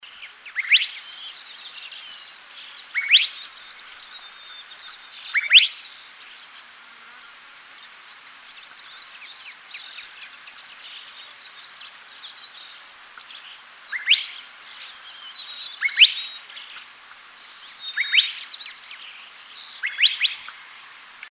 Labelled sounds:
Curve-billed Thrasher (Toxostoma curvirostre)
- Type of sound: call
- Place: Madera Reserve, Green Valley, Pima County, Arizona, United States
- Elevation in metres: 900
- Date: 2018-03-14 10:36